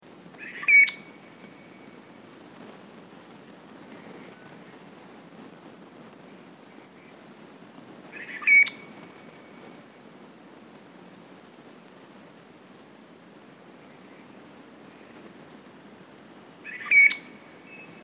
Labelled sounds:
Grey Treepie (Dendrocitta formosae)
- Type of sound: call
- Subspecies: formosae
- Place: Wugu District, New Taipei City, Taiwan
- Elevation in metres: 240
- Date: 2016-03-31 12:38